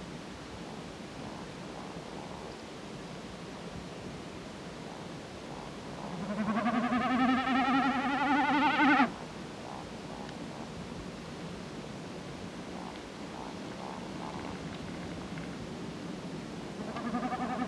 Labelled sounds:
Common Snipe (Gallinago gallinago)